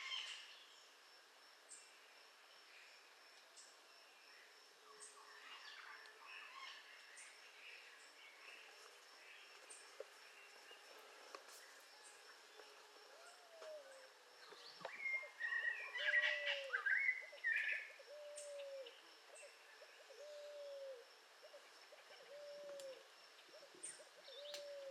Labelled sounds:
Rufous-backed Thrush (Turdus rufopalliatus)